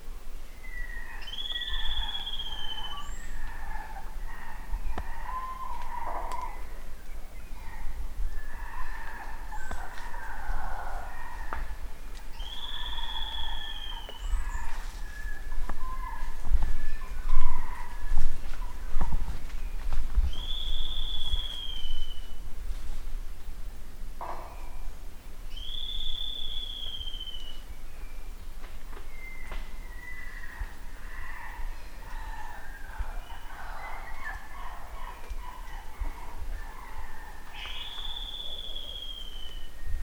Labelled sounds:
Trilling Gnatwren (Ramphocaenus melanurus)
- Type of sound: song